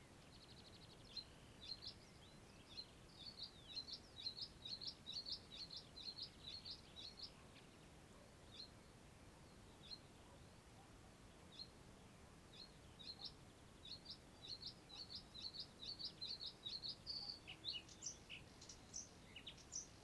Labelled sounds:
Bluethroat (Luscinia svecica)
- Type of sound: song